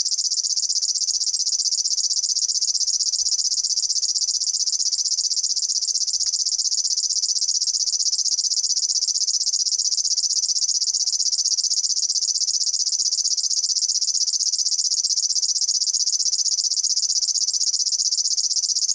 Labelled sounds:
River Warbler (Locustella fluviatilis)
- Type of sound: song